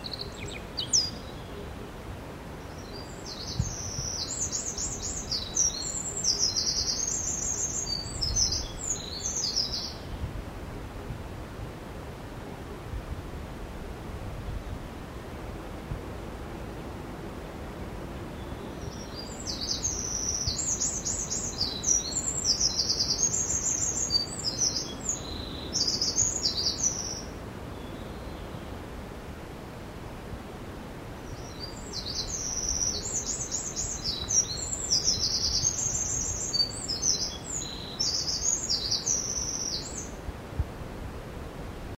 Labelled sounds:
Eurasian Wren (Troglodytes troglodytes)
- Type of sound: song